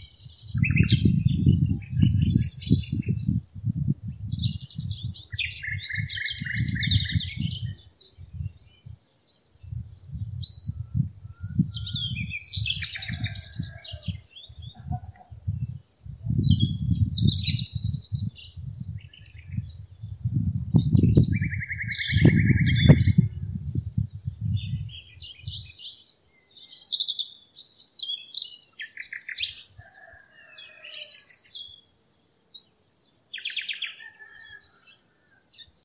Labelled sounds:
Common Nightingale (Luscinia megarhynchos)